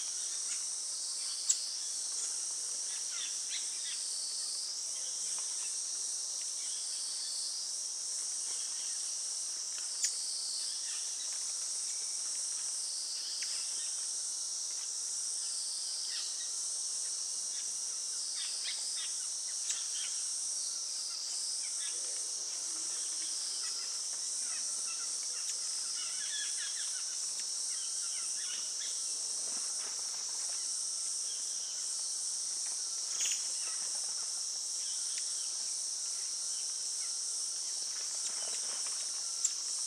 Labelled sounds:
Rufous Sibia (Heterophasia capistrata)
- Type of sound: call